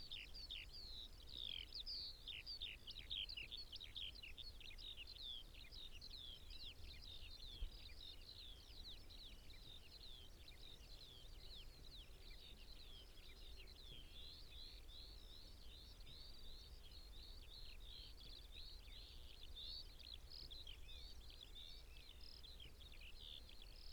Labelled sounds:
Eurasian Skylark (Alauda arvensis)
- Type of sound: song